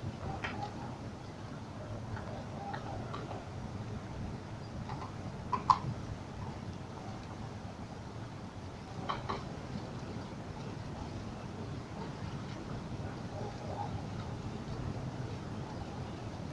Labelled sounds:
Great Spotted Woodpecker (Dendrocopos major)
- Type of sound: drumming